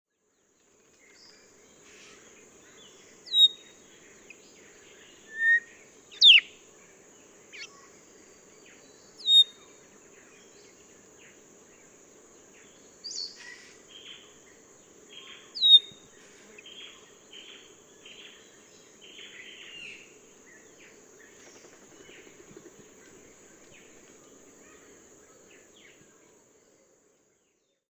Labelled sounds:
Samoan Starling (Aplonis atrifusca)
- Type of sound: call, song
- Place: Upolu, Lake Lanoto'o, Western Samoa
- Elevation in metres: 650
- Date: 2012-07-06 08:49
- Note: Bird singing/calling from mid strata of secondary forest where it was foraging in a tangle of vines